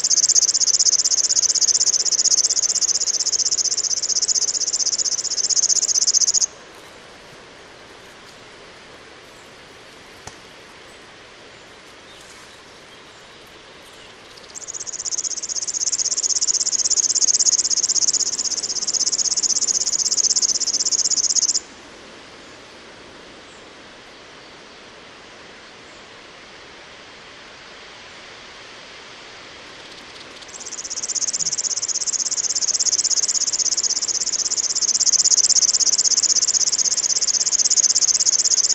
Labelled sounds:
River Warbler (Locustella fluviatilis)
- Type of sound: song